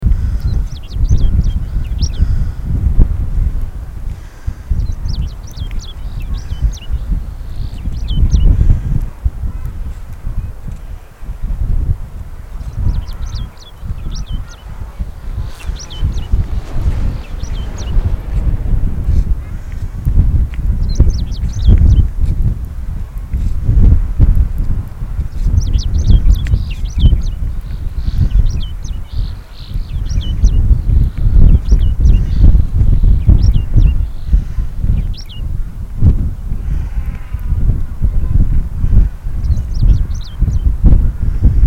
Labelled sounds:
Correndera Pipit (Anthus correndera)
- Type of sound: song
- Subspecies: grayi
- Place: Grave Cove, United Kingdom
- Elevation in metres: 10
- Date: 2015-12-21 10:00